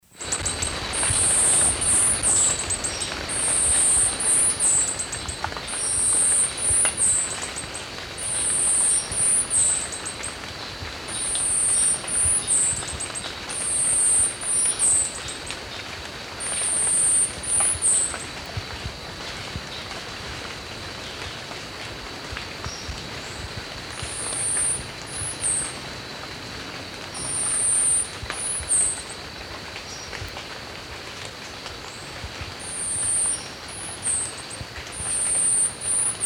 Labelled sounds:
Ecuadorian Piedtail (Phlogophilus hemileucurus)
- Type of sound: song
- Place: Napo: 3 km NW Guagua Sumaco, Ecuador
- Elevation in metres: 1260
- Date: 1996-09-22 7:45